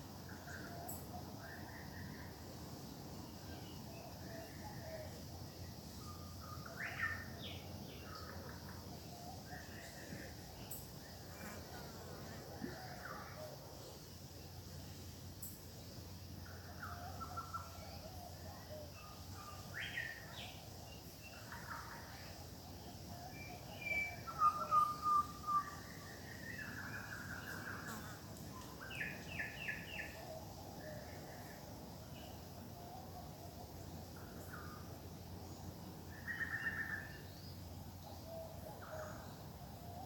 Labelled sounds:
Arafura Shrikethrush (Colluricincla megarhyncha)
- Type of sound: song